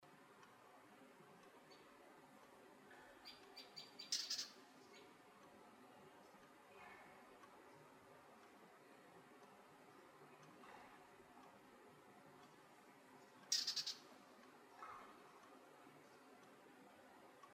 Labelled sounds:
Lesser Whitethroat (Curruca curruca)
- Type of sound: call
- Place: Clement Town, Dehradun, Uttarakhand, India
- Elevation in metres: 600
- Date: 2018-10-27 14:30
- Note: Recording edited to remove hiss. Suburban garden with medium-sized trees and some shrubs. Bird was foraging in shrubs. Warm afternoon